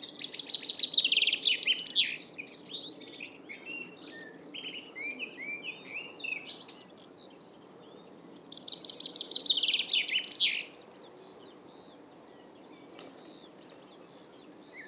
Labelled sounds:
Common Chaffinch (Fringilla coelebs)
- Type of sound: song